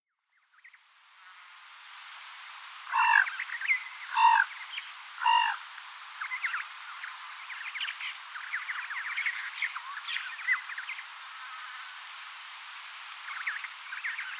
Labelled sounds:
White-necked Raven (Corvus albicollis)
- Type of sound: call, flight call
- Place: Fish River war graves, Bathurst district, Eastern Cape, South Africa
- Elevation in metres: 150
- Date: 2017-06-09 11:16
- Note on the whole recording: Single bird circling above river valley